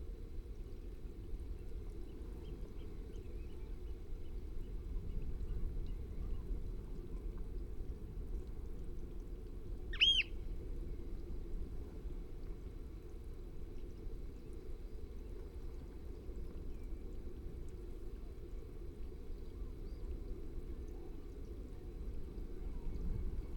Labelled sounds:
Eurasian Oystercatcher (Haematopus ostralegus)
- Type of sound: call